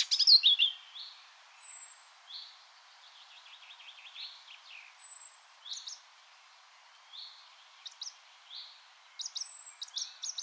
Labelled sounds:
Icterine Warbler (Hippolais icterina)
- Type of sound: song